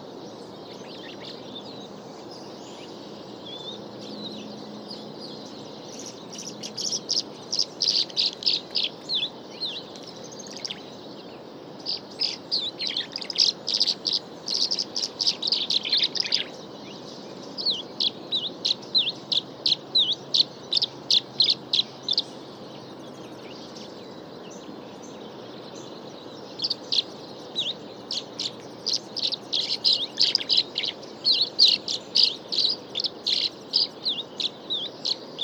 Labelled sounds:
Tree Swallow (Tachycineta bicolor)